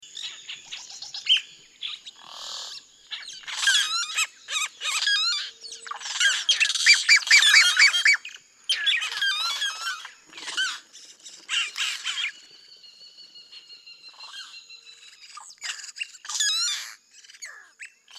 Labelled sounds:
Yellow-rumped Cacique (Cacicus cela)
- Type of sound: call, imitation, song
- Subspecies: cela
- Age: adult
- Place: Barba Azul Nature Reserve, Beni, Bolivia
- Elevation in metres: 150
- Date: 2021-11-16 07:00
- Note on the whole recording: same colony as recorded on an earlier day; much mimicry; interval shortened at 5:12 for some calls